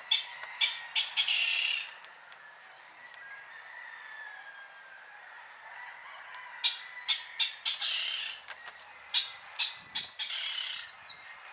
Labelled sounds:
Clapper Rail (Rallus crepitans)
- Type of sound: call